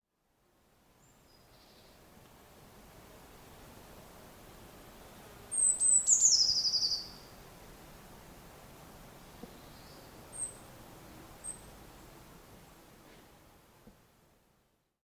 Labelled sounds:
Eurasian Blue Tit (Cyanistes caeruleus)
- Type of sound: call, song
- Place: Fara San Martino, Provincia di Chieti, Abruzzo, Italy
- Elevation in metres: 440
- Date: 2022-08-16 06:00
- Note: Singing among rooftops of the town of Fara